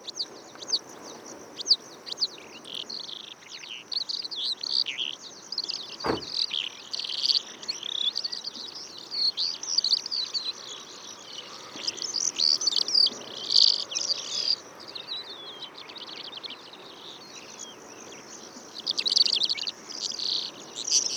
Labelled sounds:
Calandra Lark (Melanocorypha calandra)
- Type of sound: song
- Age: adult
- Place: Göksu deltası, Silifke, Mersin, Turkey
- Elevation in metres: 0
- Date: 2023-05-05 17:00